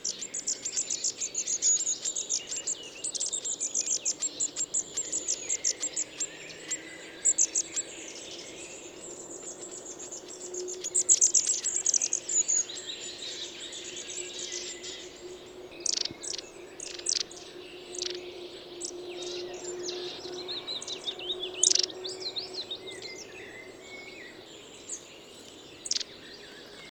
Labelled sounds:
Long-tailed Tit (Aegithalos caudatus)
- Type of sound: call